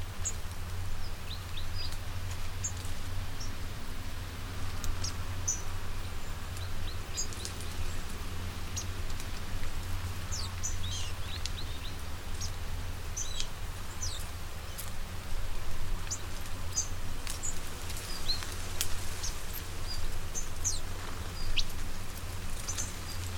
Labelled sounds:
White-crowned Sparrow (Zonotrichia leucophrys)
- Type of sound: call